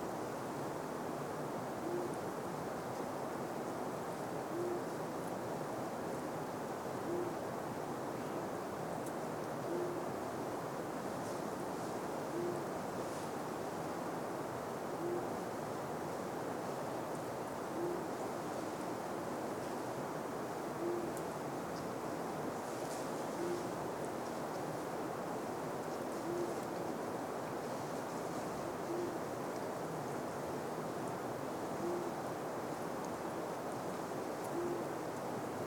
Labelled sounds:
Long-eared Owl (Asio otus)
- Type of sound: song